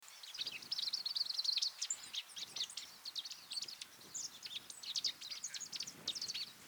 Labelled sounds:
Dark-eyed Junco (Junco hyemalis)
- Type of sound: song
- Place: Ward, Colorado, United States
- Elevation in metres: 3000
- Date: 2014-02-15 00:30
- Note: It was windy, so I applied the Audacity high-pass filter at 1,500 kHz, 12 dB drop-off. Regarding the song itself, these complex, often soft ("whisper"), songs are most commonly heard in late winter. Once the birds are on territory, they sing mainly the simple, monotone (but variable) trills